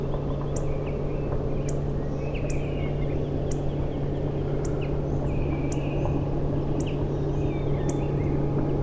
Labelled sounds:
Hawfinch (Coccothraustes coccothraustes)
- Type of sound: call
- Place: Bologne, Haute-Marne, Grand Est, France
- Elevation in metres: 360
- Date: 2020-04-03 09:00